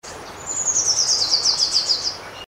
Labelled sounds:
Olive-bellied Sunbird (Cinnyris chloropygius)
- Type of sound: song
- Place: Limbe Botanical Garden, Limbe, Cameroon
- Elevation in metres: 0
- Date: 2012-03-07